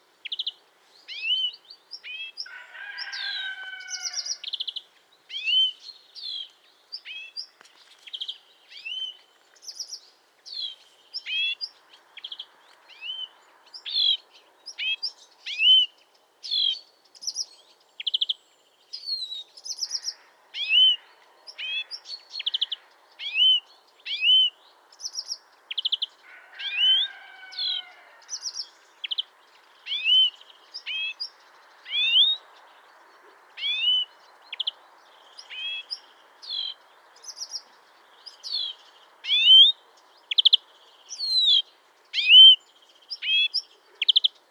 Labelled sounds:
European Greenfinch (Chloris chloris)